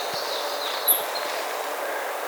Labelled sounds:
Collared Inca (Coeligena torquata)
- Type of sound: flight call
- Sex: male
- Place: Reserva Forestal el Palmar - Casa, Corregimiento de Juntas, Ibagué, Tolima, Colombia
- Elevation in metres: 2100
- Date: 2020-08-27 10:00